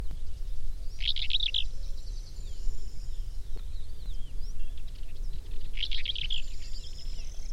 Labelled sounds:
Eastern Black-eared Wheatear (Oenanthe melanoleuca)
- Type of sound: song
- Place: Ferrandina (MT), Italy
- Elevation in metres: 160
- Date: 2016-06-02 06:30